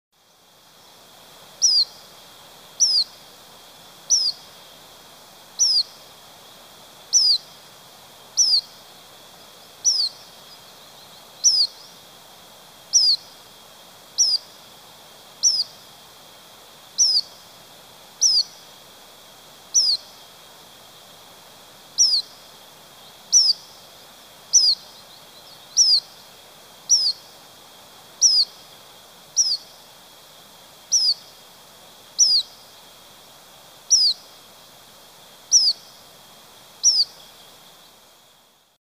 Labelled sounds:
Black Phoebe (Sayornis nigricans)
- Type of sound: call, calls
- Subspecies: angustirostris
- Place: Antioquia: 'Refugio Río Claro', mid-Magdalena valley, e-slope of Central Andes, Colombia
- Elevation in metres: 400